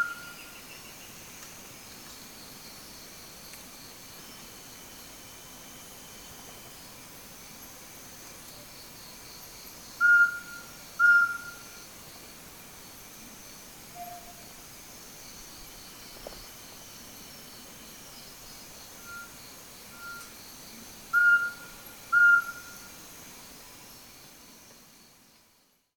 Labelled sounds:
Mountain Scops Owl (Otus spilocephalus)
- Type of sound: duet